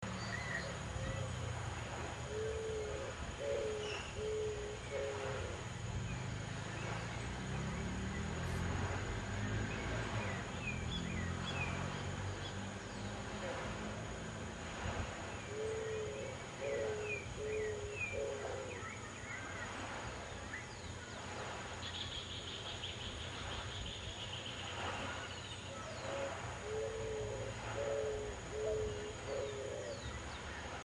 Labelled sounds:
Eared Dove (Zenaida auriculata)
- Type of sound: song
- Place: Laguna del Sauce, Maldonado, Uruguay
- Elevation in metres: 00
- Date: 2007-01-01 14:05